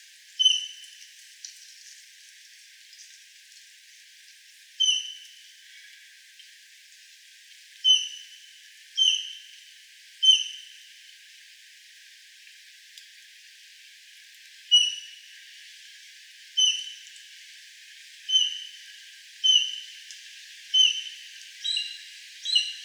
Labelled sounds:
Black-and-white Hawk-Eagle (Spizaetus melanoleucus)
- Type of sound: song